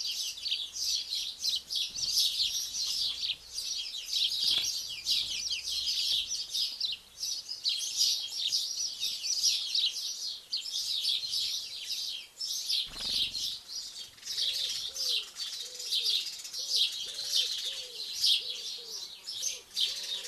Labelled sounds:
House Sparrow (Passer domesticus)